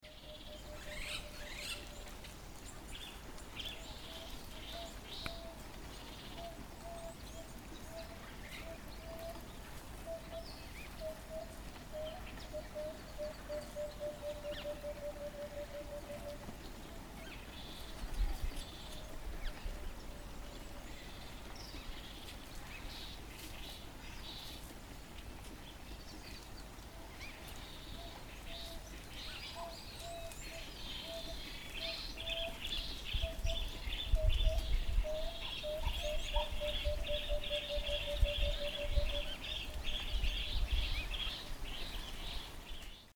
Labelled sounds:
Emerald-spotted Wood Dove (Turtur chalcospilos)
- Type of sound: song
- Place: Mvuu, Liwonde, Malawi
- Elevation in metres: 480
- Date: 2009-09-09 09:10